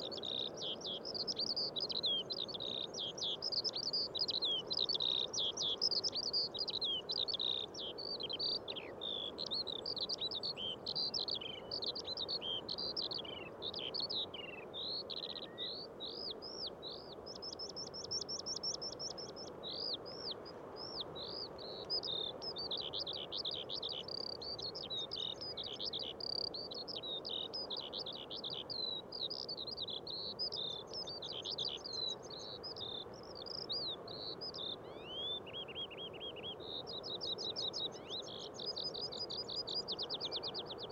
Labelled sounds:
Eurasian Skylark (Alauda arvensis)